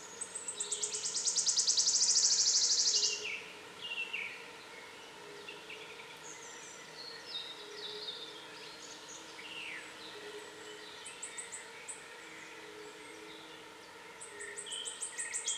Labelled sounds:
Wood Warbler (Phylloscopus sibilatrix)
- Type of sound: song